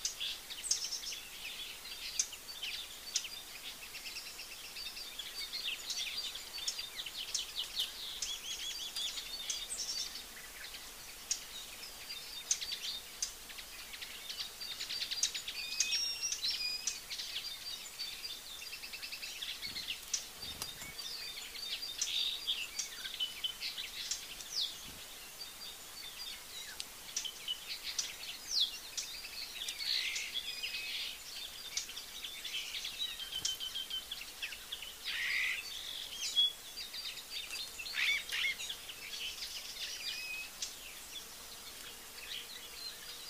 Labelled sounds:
Common Linnet (Linaria cannabina)